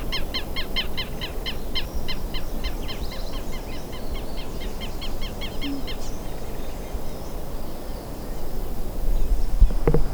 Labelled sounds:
Southern Lapwing (Vanellus chilensis)
- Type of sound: flight call
- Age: adult
- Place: Distrito Metropolitano de Quito, Pichincha, Parroquia Nanegalito, Nueva Granada, Hacienda Los Yumbos, Ecuador
- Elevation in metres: 1600
- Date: 2024-01-06 07:29